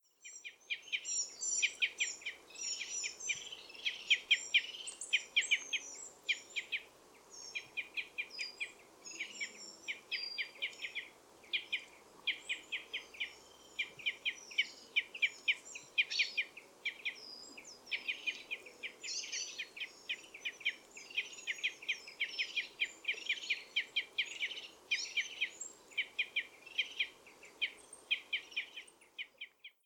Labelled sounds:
Red Crossbill (Loxia curvirostra)
- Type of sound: call
- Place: Coll de Pal, Bagà, Catalunya, Spain
- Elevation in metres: 1900
- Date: 2019-12-08 10:00